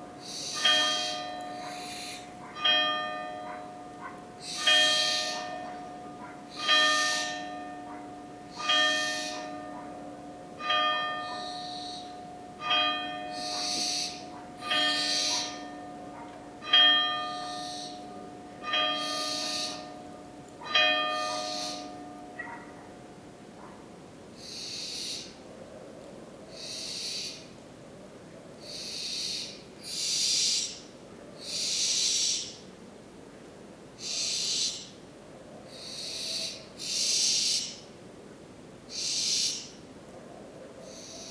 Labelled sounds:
Western Barn Owl (Tyto alba)